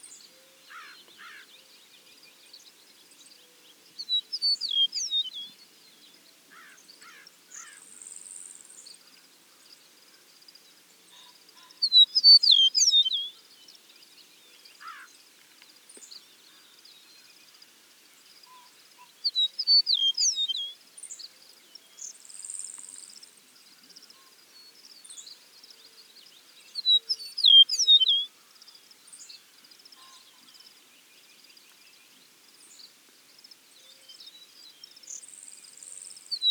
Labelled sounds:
Eastern Meadowlark (Sturnella magna)
- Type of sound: song